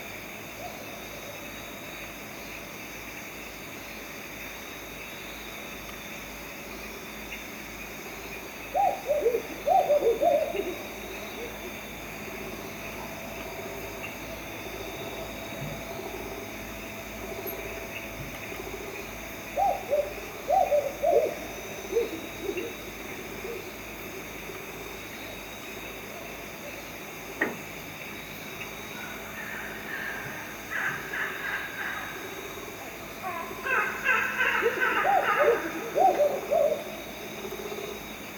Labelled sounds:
African Wood Owl (Strix woodfordii)